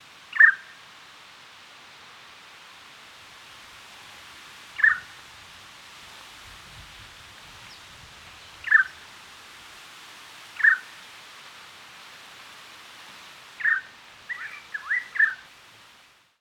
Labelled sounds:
Little Friarbird (Philemon citreogularis)
- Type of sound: call
- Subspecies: citreogularis
- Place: Quarters Trail, Yathong NR, New South Wales, Australia
- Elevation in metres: 200
- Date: 2017-09-12 12:45